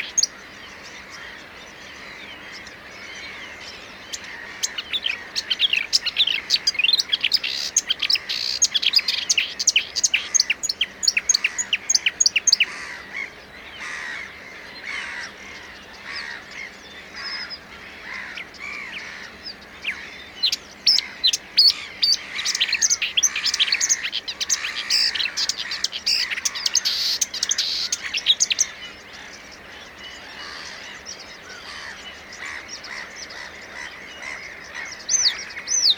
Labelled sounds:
Marsh Warbler (Acrocephalus palustris)
- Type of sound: song